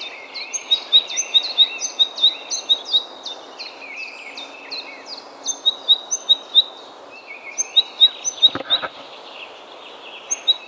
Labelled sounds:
Great Tit (Parus major)
- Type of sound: call